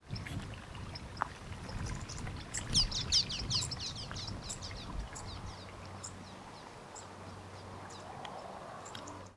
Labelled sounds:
Yellow-crowned Bishop (Euplectes afer)
- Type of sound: call
- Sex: male
- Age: adult
- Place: Arrozal Nossa Senhora do Rosário, Faro District, Portugal
- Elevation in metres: 0
- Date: 2023-09-08 17:22